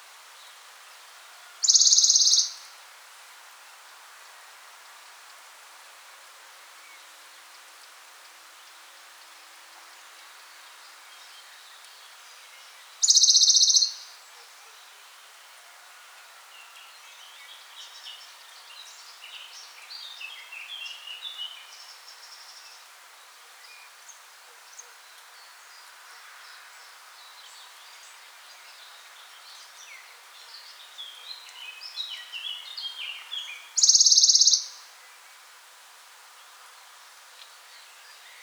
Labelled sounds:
Western Bonelli's Warbler (Phylloscopus bonelli)
- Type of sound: song
- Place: Arrondissement de Dijon (near Marey-sur-Tille), Côte-d'Or, Bourgogne-Franche-Comté, France
- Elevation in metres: 340
- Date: 2023-05-08 15:00